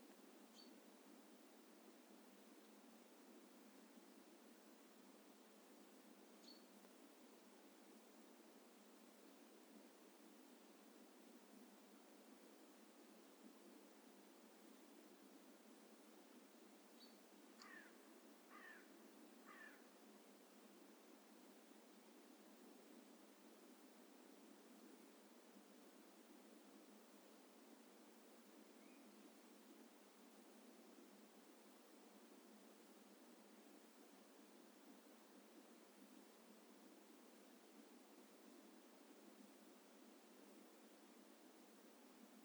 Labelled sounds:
Carrion Crow (Corvus corone)
- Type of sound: call, flight call
- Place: Bobingen / Schwettinger -in Bayern, Germany
- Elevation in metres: 516
- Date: 2020-11-21